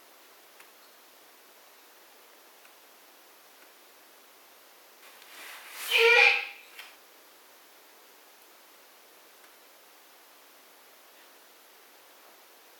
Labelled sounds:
Great Horned Owl (Bubo virginianus)
- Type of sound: begging call
- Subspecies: saturatus
- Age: juvenile
- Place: Saanich (near Victoria), Capital, British Columbia, Canada
- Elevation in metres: 20
- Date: 2022-08-14 04:30
- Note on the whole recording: Begging calls from single juvenile perched on large branch about 15 meters above ground. Heard two calls before this recording starts. The recording ends when it flew off and perched at the top of a tall tree more than 100 meters away. The individual was in the woods northeast of Rithet's Bog. Owl was heard and seen at about 4:30 a.m., about an hour and a half before sunrise